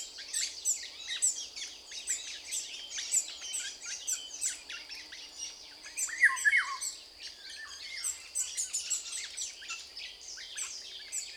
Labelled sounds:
Eurasian Golden Oriole (Oriolus oriolus)